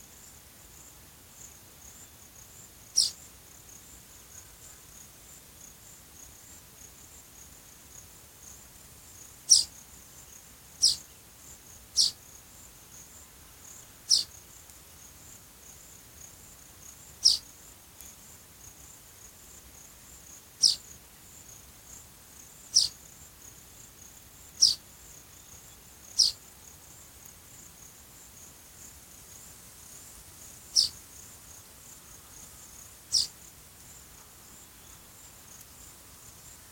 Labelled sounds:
Streaked Weaver (Ploceus manyar)